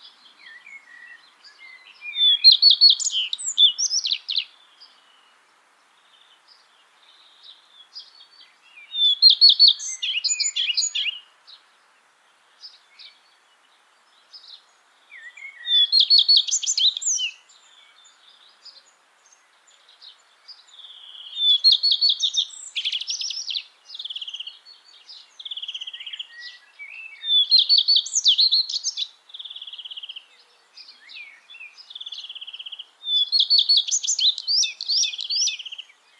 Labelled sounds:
Common Redstart (Phoenicurus phoenicurus)